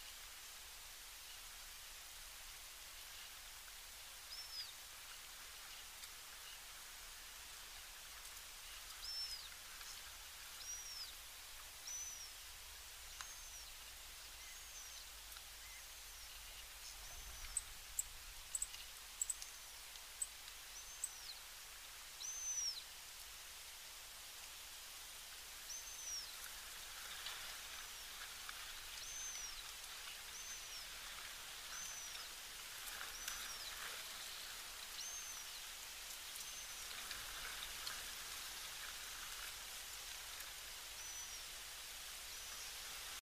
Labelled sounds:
Montagu's Harrier (Circus pygargus)
- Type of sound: call